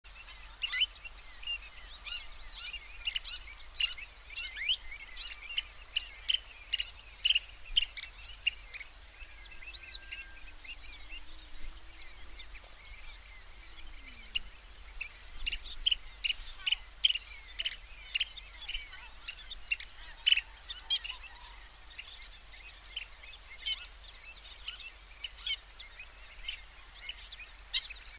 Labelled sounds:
Kentish Plover (Charadrius alexandrinus)
- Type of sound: call
- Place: salinas de bonanza, sanlúcar de barrameda, cádiz, andalucía, Spain
- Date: 2016-08-07